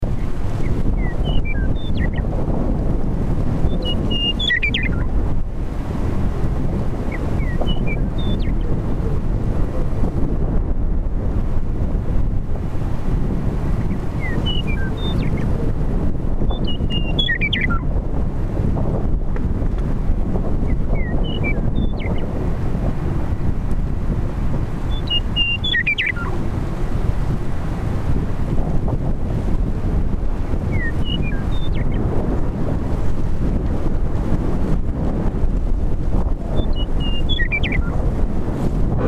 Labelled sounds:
Western Meadowlark (Sturnella neglecta)
- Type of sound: song
- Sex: male
- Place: Laramie, Albany, Wyoming, United States
- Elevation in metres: 2200
- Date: 2013-04-01 15:00